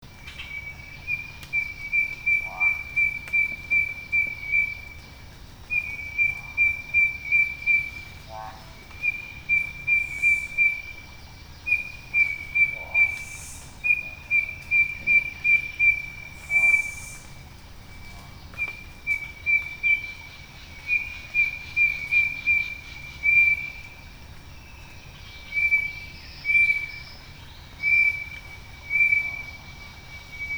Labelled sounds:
Grey-headed Robin (Heteromyias cinereifrons)
- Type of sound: song
- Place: Yungaburra, Queensland, Australia
- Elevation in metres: 700
- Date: 2011-11-03 05:30